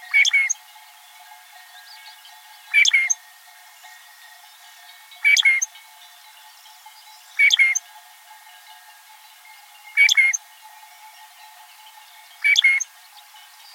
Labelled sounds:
Iberian Grey Shrike (Lanius meridionalis)
- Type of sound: call